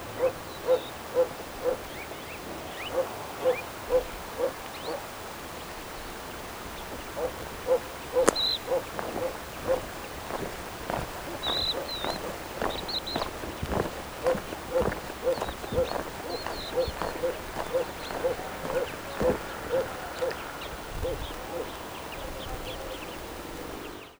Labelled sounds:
Crested Lark (Galerida cristata)
- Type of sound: flight call